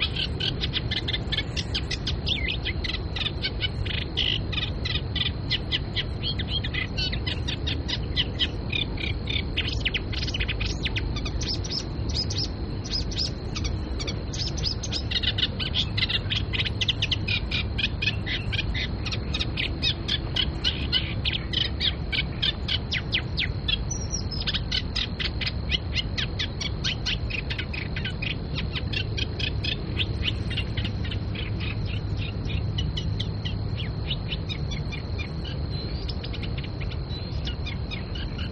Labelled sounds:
Eurasian Reed Warbler (Acrocephalus scirpaceus)
- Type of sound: song